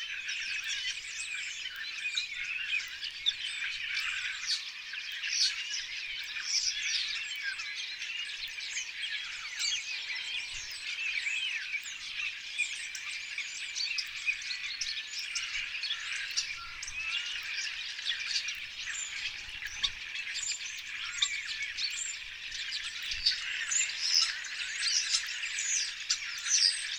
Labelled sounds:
Common Starling (Sturnus vulgaris)